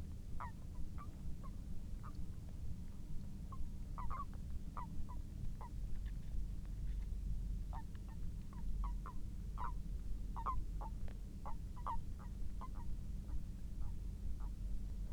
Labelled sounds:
Common Toad (Bufo bufo)
- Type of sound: advertisement call